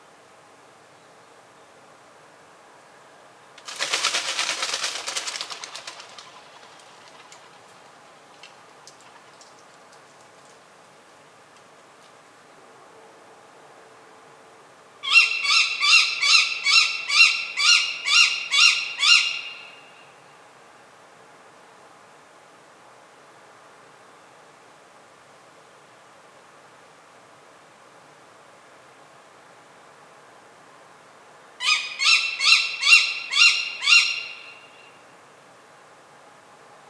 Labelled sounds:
Tawny Owl (Strix aluco)
- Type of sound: call, song
- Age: adult
- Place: Montpellier, Hérault, Occitanie, France
- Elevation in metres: 40
- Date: 2022-01-31 05:20